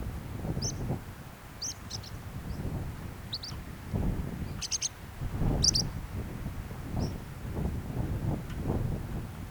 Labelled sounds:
Water Pipit (Anthus spinoletta)
- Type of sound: call, flight call
- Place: Schlappinerjoch, Gargellen, Bez. Bludenz, Vorarlberg, Austria
- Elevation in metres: 2200
- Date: 2021-09-26 09:30
- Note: mountain pass, 2200m